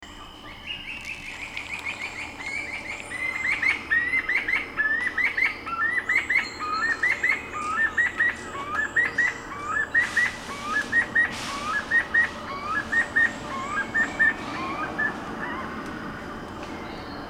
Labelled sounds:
Brown-banded Puffbird (Notharchus ordii)
- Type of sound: song
- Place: KM 632.5 track, Riberalta-Guayaramerin Road, Beni, Bolivia
- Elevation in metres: 170
- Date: 2013-08-31 07:45
- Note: song in response to playback from a pair of birds in tall selectively logged primary forest